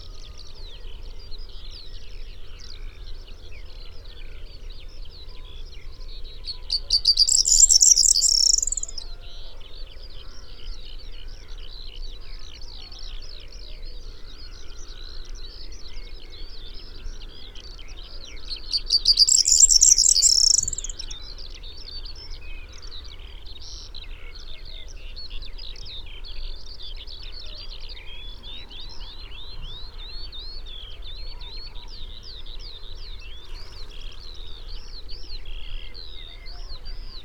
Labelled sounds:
Corn Bunting (Emberiza calandra)
- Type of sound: song